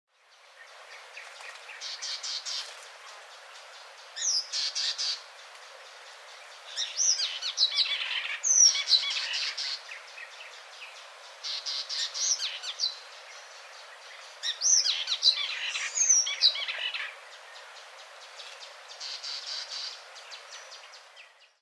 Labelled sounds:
White-bellied Tit (Melaniparus albiventris)
- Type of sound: song
- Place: Gwassi Hills, Kenya
- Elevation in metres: 1850
- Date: 2014-11-04 08:45
- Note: Pair of duetting birds